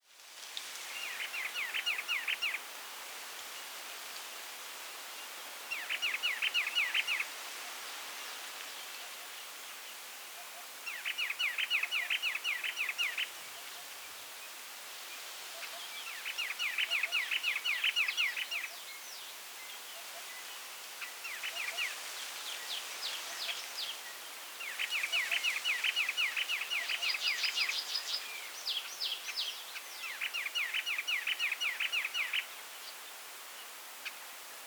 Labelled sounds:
Carp's Tit (Melaniparus carpi)
- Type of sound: song?
- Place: Tandala Ridge, Namibia
- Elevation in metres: 1200
- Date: 2018-11-10 06:00